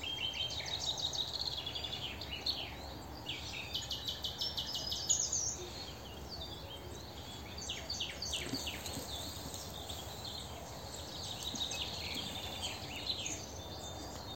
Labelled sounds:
Short-toed Treecreeper (Certhia brachydactyla)
- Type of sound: song